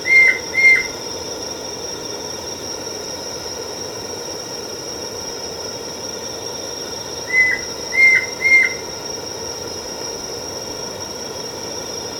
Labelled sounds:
White-bellied Antpitta (Grallaria hypoleuca)